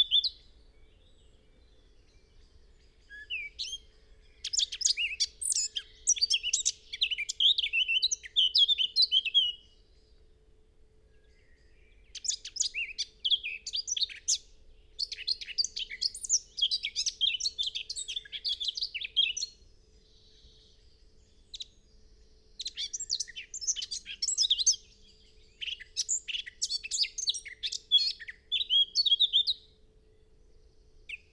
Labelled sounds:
Eurasian Blackcap (Sylvia atricapilla)
- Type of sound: song